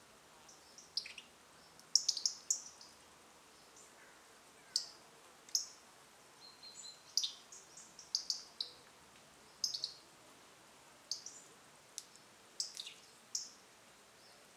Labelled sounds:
European Robin (Erithacus rubecula)
- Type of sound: call